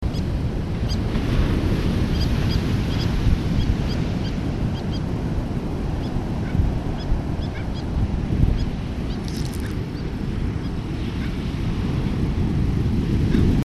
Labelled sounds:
Yellow-billed Tern (Sternula superciliaris)
- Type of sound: flight call
- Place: Laguna de José Ignacio, Maldonado, Uruguay
- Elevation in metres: 00
- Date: 2008-06-12 15:10